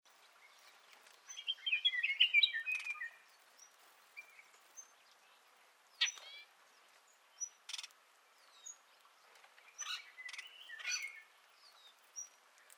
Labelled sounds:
Scott's Oriole (Icterus parisorum)
- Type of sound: call, song
- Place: Portal, Arizona, United States
- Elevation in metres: 1400
- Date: 2009-04-29 12:55
- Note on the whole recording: singing back and forth among multiple males, also calling; pre-breeding interactions